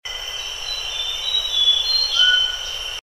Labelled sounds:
Brown Fulvetta (Alcippe brunneicauda)
- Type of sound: song
- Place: Sungai Wain Protection Forest, East Kalimantan, Borneo, Indonesia
- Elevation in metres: 50
- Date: 2005-04-29